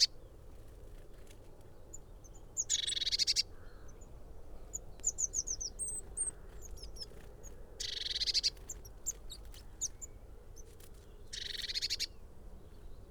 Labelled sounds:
Eurasian Blue Tit (Cyanistes caeruleus)